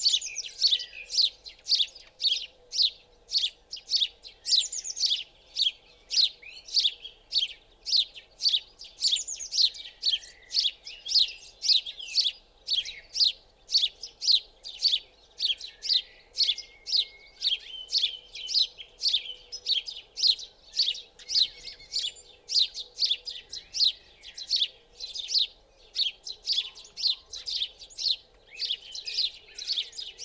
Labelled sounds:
House Sparrow (Passer domesticus)
- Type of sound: call